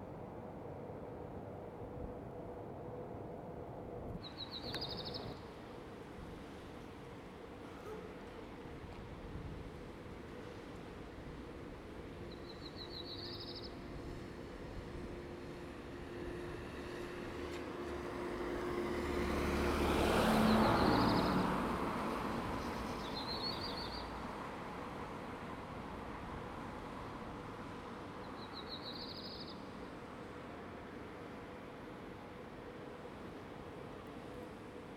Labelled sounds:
Black Redstart (Phoenicurus ochruros)
- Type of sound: song